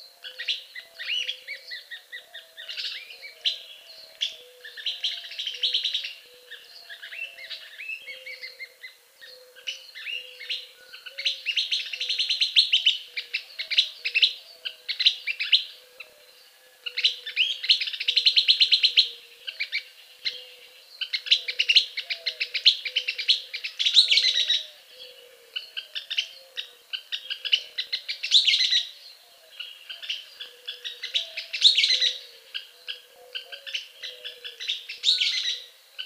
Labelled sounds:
Western Kingbird (Tyrannus verticalis)